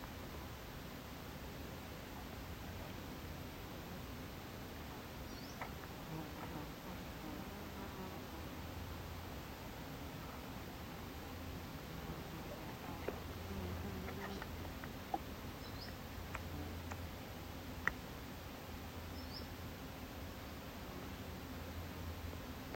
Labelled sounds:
Akikiki (Oreomystis bairdi)
- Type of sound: call